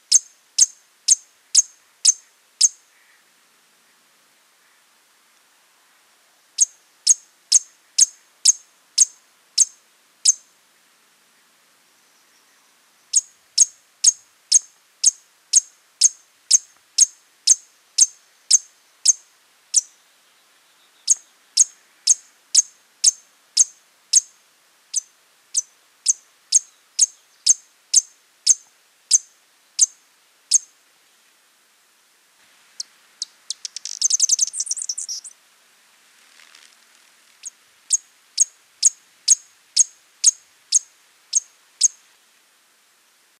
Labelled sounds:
Sparkling Violetear (Colibri coruscans)